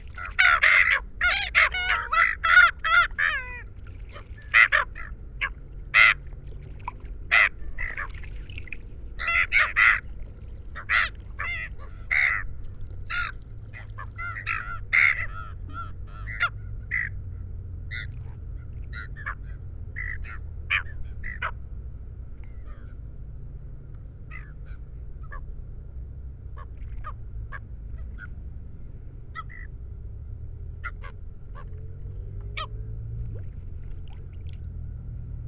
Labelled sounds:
Slender-billed Gull (Chroicocephalus genei)
- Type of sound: call
- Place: Hyères, Var, Provence-Alpes-Côte d'Azur, France
- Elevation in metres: 0
- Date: 2018-05-01 11:30